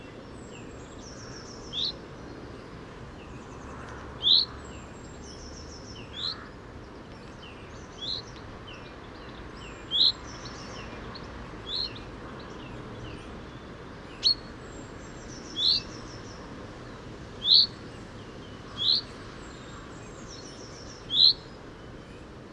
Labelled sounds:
Common Chaffinch (Fringilla coelebs)
- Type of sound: song
- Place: Ireland (near Cobh), Cork, County Cork, Ireland
- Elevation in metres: 30
- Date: 2021-02-21 15:00